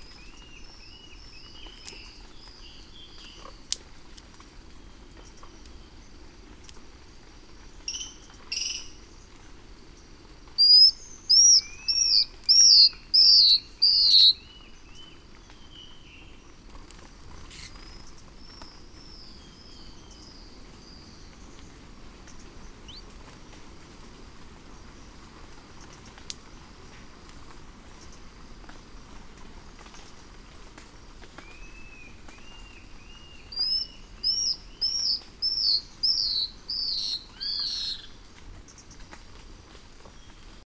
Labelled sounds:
Scaled Antbird (Drymophila squamata)
- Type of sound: song